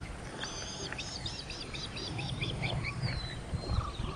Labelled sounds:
Bronze-winged Jacana (Metopidius indicus)
- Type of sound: alarm call, call
- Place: Tekkatte, Udupi, Karnataka, India
- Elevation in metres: 10
- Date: 2015-12-16 08:30